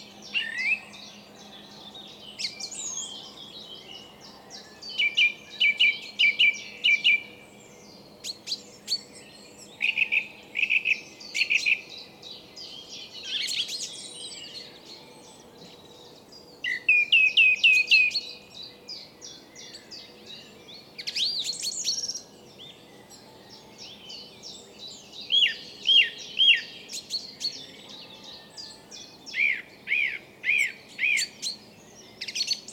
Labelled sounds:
Song Thrush (Turdus philomelos)
- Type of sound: song